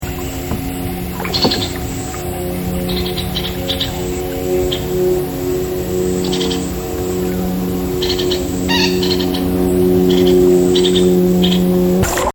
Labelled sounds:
Long-tailed Parakeet (Psittacula longicauda)
- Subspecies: longicauda
- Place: Pematanggadung, West Kalimantan, Borneo, Indonesia
- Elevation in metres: 10
- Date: 2008-12-03 16:04
- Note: begging calls of fledgling and later adult in flight